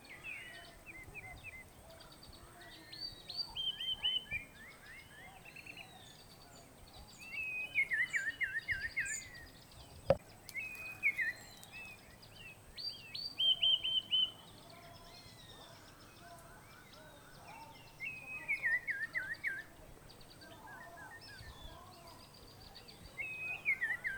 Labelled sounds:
Spotted Palm Thrush (Cichladusa guttata)
- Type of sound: song